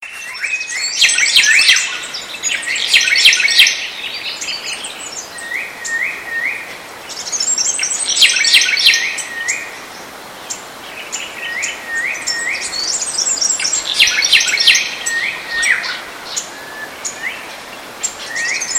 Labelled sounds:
Common Square-tailed Drongo (Dicrurus ludwigii)
- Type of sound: call
- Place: Idutywa (near Ntshangase), Amatole, Eastern Cape, South Africa
- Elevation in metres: 80
- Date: 2018-10-09 11:00